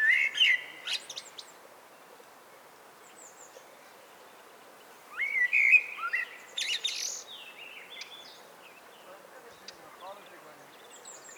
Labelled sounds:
Common Blackbird (Turdus merula)
- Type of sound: song